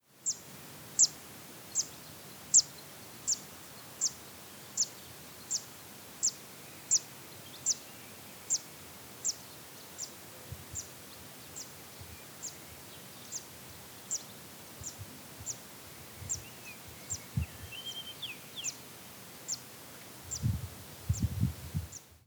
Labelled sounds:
Zitting Cisticola (Cisticola juncidis)
- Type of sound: flight call
- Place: Santiago (near Tavira), Tavira, Faro, Portugal
- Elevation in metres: 30
- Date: 2020-03-22 09:29
- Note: Recorder: Huawei P8 Lite 2017 Editing: Audacity (High-pass filter 250Hz/6dB, sound normalized to -3dB)